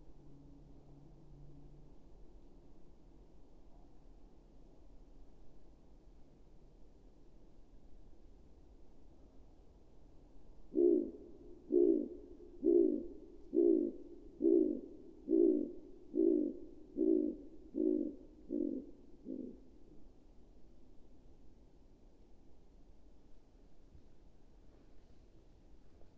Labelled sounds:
Great Grey Owl (Strix nebulosa)
- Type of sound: song